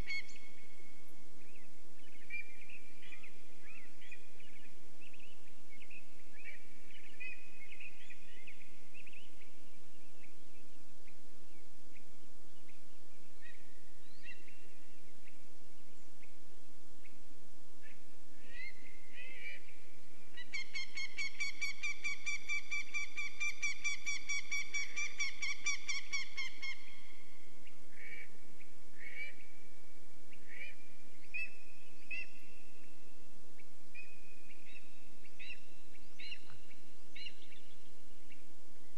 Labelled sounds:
Northern Goshawk (Accipiter gentilis)
- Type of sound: begging call, call, song
- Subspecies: atricapillus
- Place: Yukon, Unorganized (near Beaver Creek), Yukon, Yukon Territory, Canada
- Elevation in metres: 600
- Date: 2017-06-19 05:15
- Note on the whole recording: Whistled calls at 0:04 and 0:56 are very interesting!